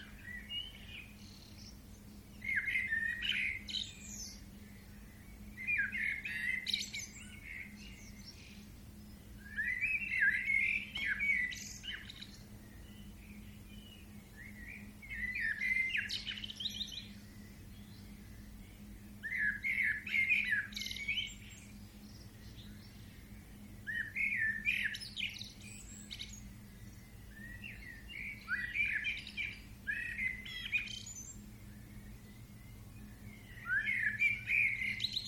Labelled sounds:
Common Blackbird (Turdus merula)
- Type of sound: song